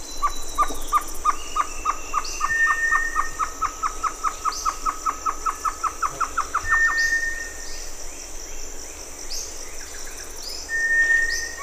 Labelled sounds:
Great Antshrike (Taraba major)
- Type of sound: song